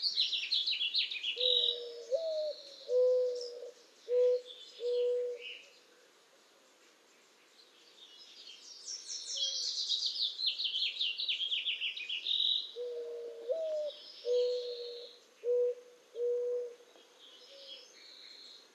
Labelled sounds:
Mourning Dove (Zenaida macroura)
- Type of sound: song